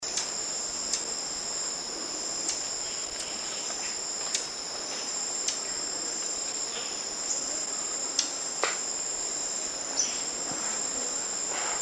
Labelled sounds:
Yellow-backed Tanager (Hemithraupis flavicollis)
- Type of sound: call
- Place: São Gabriel da Cachoeira, Amazonas, Brazil
- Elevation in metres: 70
- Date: 1998-12-20 07:40
- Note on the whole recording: left bank of rio Negro - terra firme forest - Hemithraupis flavicollis seen soon after this was recorded